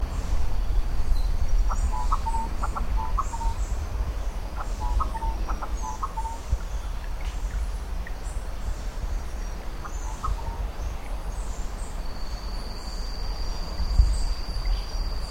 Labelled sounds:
Song Wren (Cyphorhinus phaeocephalus)
- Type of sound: call, song
- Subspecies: phaeocephalus
- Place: Buenaventura Reserve, El Oro, Ecuador
- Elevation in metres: 1150
- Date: 2012-05-27